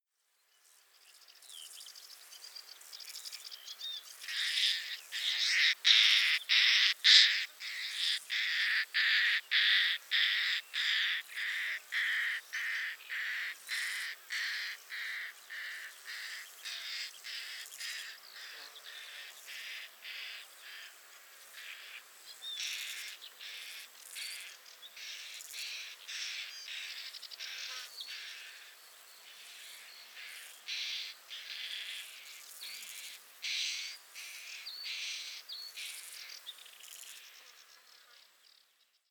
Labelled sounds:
European Roller (Coracias garrulus)
- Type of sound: call
- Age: adult
- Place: Karcag, Karcag District, Jász-Nagykun-Szolnok, Hungary
- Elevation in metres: 80
- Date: 2021-07-03 10:11